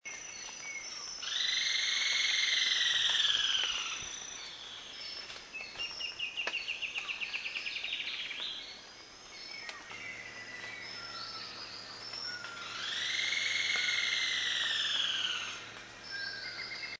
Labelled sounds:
Plain-brown Woodcreeper (Dendrocincla fuliginosa)
- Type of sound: song
- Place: Novo Progresso, state of Pará, Brazil
- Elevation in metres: 100
- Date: 2008-07-26 07:00
- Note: varzea forest. Intervals between sequences reduced